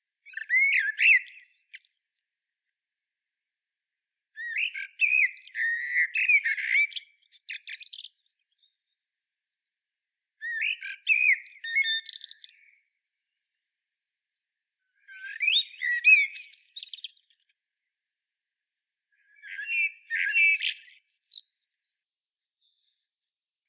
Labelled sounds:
Common Blackbird (Turdus merula)
- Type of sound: song